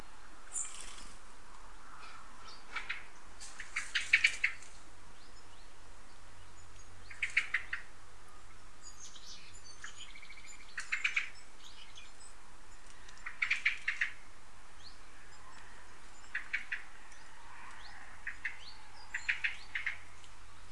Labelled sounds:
Common Blackbird (Turdus merula)
- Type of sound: call
- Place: Miszkowice (near Bukówka), Kamienna Góra County, Lower Silesian Voivodeship, Poland
- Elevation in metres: 550
- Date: 2020-10-09 16:10